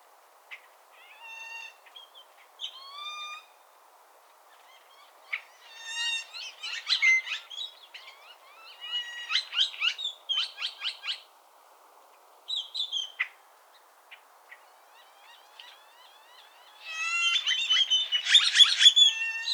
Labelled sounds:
Great-tailed Grackle (Quiscalus mexicanus)